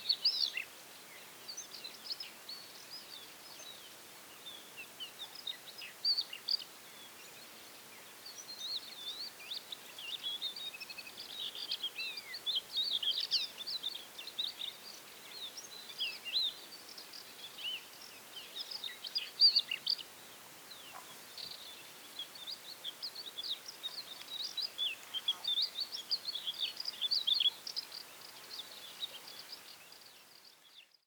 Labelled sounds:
Thekla's Lark (Galerida theklae)